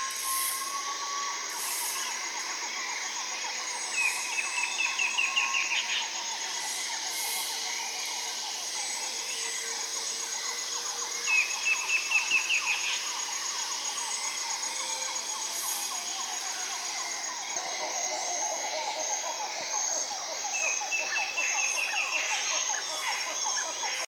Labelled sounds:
Spix's Warbling Antbird (Hypocnemis striata)
- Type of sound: song